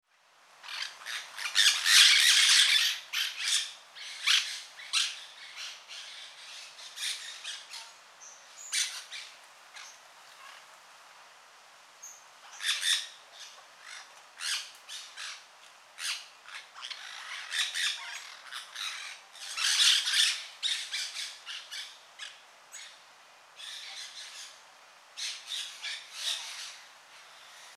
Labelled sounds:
Olive-throated Parakeet (Eupsittula nana)
- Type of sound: call
- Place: Colorado, Sarapiqui, Limon, Costa Rica
- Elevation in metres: 20
- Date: 1997-11-26 11:00